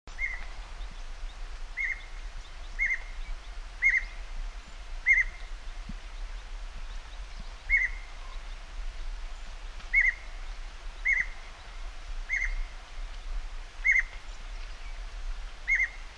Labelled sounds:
Lesser Necklaced Laughingthrush (Garrulax monileger)
- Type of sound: call
- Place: Ukhiya Upazila, Cox's Bazar, Chittagong Division, Bangladesh
- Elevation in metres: 30
- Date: 2015-02-13 09:48